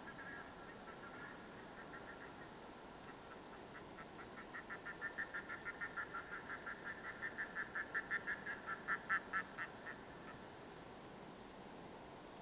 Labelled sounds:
Red-throated Loon (Gavia stellata)